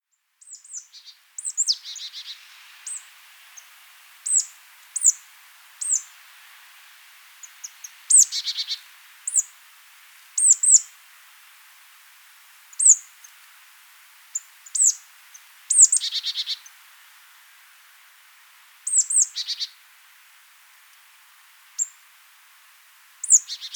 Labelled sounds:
Marsh Tit (Poecile palustris)
- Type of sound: call
- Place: Levanger, Nord-Trøndelag, Norway
- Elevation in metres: 60
- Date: 2015-04-19 07:00